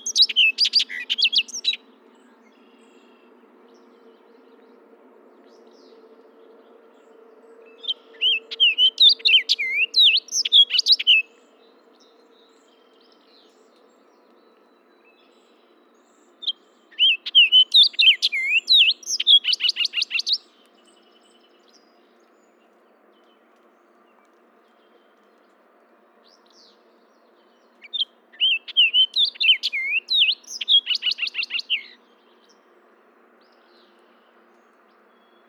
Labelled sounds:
Orchard Oriole (Icterus spurius)
- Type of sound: song